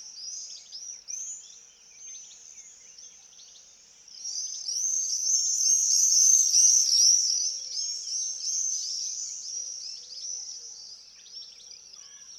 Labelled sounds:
Common Swift (Apus apus)
- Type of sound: flight call